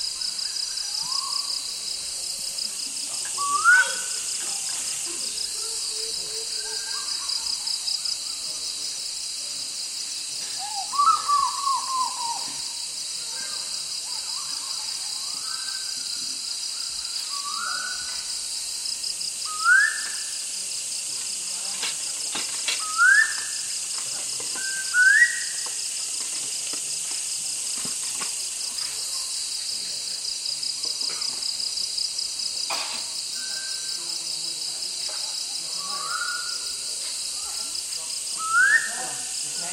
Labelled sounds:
Black-billed Koel (Eudynamys melanorhynchus)